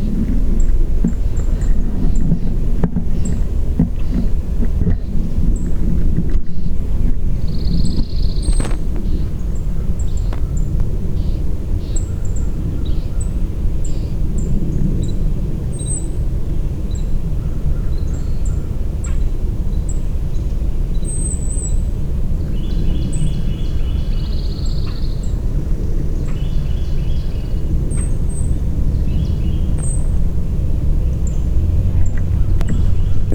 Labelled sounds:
Carolina Chickadee (Poecile carolinensis)
- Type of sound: call